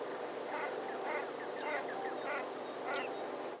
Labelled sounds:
Common Shelduck (Tadorna tadorna)
- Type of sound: call
- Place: Bad Dürkheim (near Bockenheim an der Weinstraße), Rheinland-Pfalz, Germany
- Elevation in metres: 130
- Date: 2020-03-08 10:00